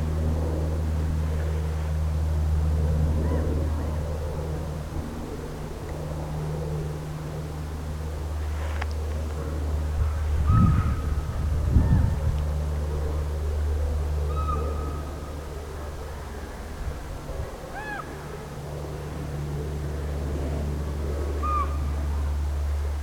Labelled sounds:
Northern Raven (Corvus corax)
- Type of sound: begging call